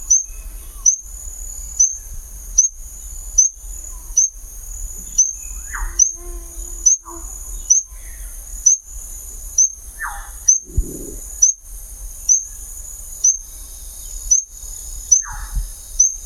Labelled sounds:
Rufous Fantail (Rhipidura rufifrons)
- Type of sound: alarm call
- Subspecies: commoda
- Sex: male
- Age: adult
- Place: between Tukuri and Sisivi, Autonomous Region of Bougainville, Papua New Guinea
- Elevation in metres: 783
- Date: 2022-11-08 13:19
- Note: agitated behaviour at nest vicinity